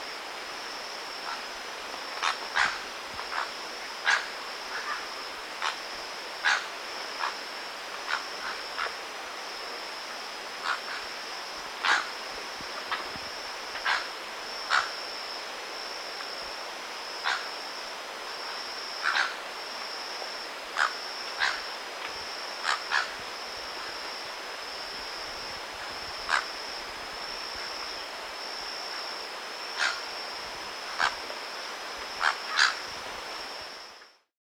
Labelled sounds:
White-headed Wren (Campylorhynchus albobrunneus)